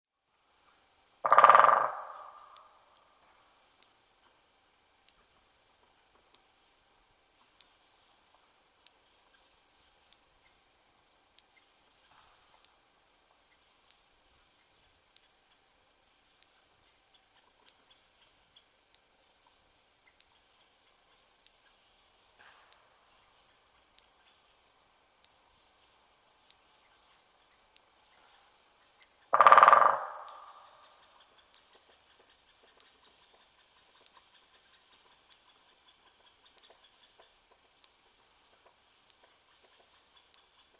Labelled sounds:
Great Spotted Woodpecker (Dendrocopos major)
- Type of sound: call, drumming
- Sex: female, male
- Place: Elistvere, Tartu vald, Tartu Maakond, Estonia
- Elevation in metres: 60
- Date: 2018-01-10 08:46
- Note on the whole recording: Best part of a 40 min recording. Over 30 male drummings. After eight minutes the intervals are even longer. Recorded from webcam Elistvere Animal Park, Tartu vald, Tartu Maakond, Estonia